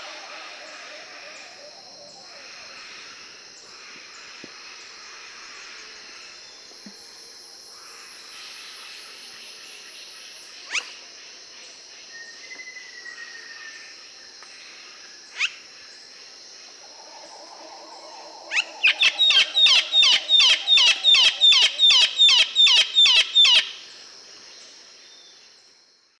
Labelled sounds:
Red-fan Parrot (Deroptyus accipitrinus)
- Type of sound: call